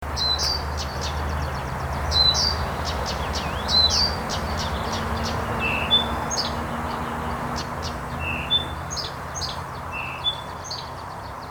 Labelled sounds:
Blyth's Reed Warbler (Acrocephalus dumetorum)
- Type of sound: song
- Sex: male
- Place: Cheboksary, gorod Cheboksary, Республика Чувашская - Чувашия, Russian Federation
- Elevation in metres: 190
- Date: 2014-06-08 10:00